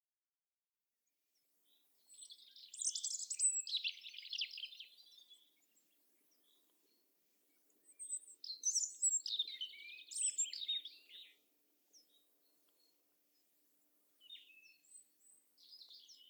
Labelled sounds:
European Robin (Erithacus rubecula)
- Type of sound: song
- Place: Helgøya, Ringsaker, Hedmark, Norway
- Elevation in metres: 280
- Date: 2016-04-17 15:30
- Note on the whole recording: dialect